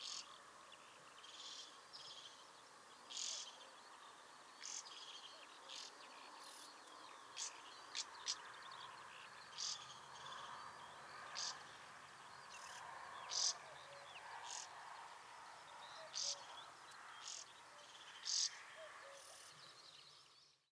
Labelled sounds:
European Stonechat (Saxicola rubicola)
- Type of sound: call